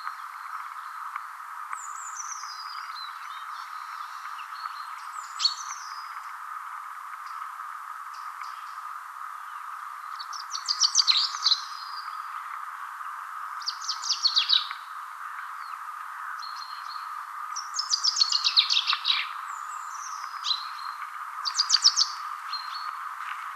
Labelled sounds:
Common Chaffinch (Fringilla coelebs)
- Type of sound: song